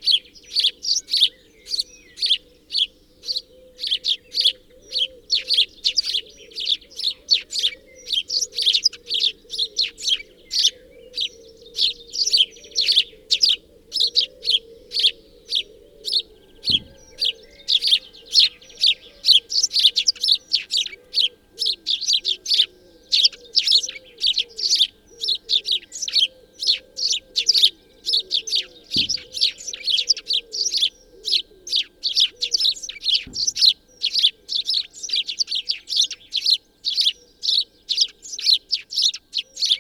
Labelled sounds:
Eurasian Tree Sparrow (Passer montanus)
- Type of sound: call